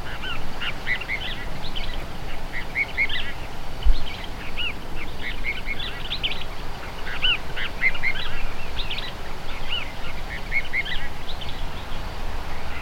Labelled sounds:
Cassin's Kingbird (Tyrannus vociferans)
- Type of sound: song